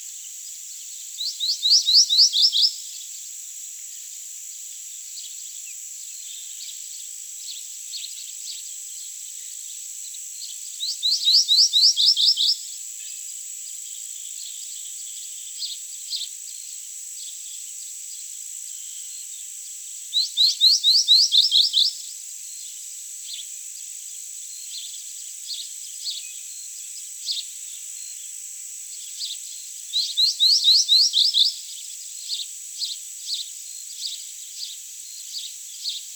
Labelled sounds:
Cinnamon-rumped Seedeater (Sporophila torqueola)
- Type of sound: song
- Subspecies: torqueola
- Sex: male
- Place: Erongarícuaro, Michoacán, Mexico
- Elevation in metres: 2000
- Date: 2020-07-11 07:30